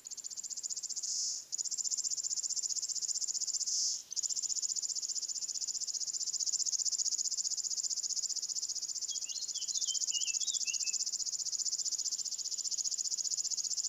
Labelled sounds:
River Warbler (Locustella fluviatilis)
- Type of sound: song